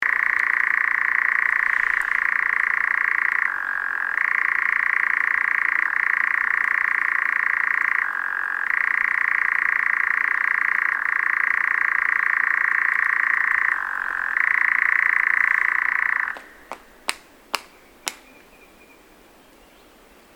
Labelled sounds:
European Nightjar (Caprimulgus europaeus)
- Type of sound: song
- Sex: male
- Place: Chorzele, szczycieński, Warminsko-Mazurskie, Poland
- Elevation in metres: 170
- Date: 2013-05-18 21:00